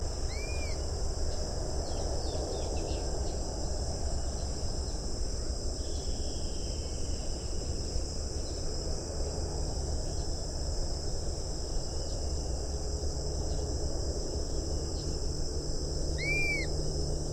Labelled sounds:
Dusky-capped Flycatcher (Myiarchus tuberculifer)
- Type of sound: call
- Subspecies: lawrenceii
- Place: Minatitlán, Minatitlán, Veracruz, Mexico
- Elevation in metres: 20
- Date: 2017-01-18 08:00